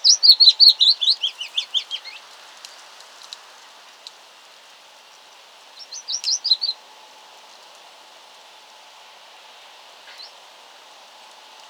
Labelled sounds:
Willow Warbler (Phylloscopus trochilus)
- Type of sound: song